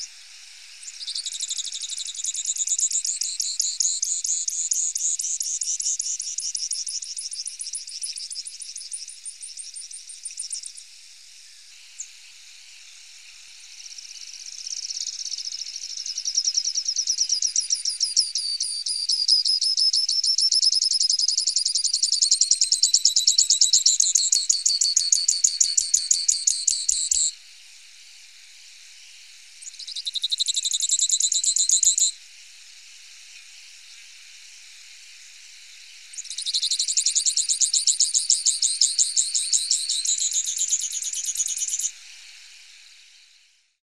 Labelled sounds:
Grassland Yellow Finch (Sicalis luteola)
- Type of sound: song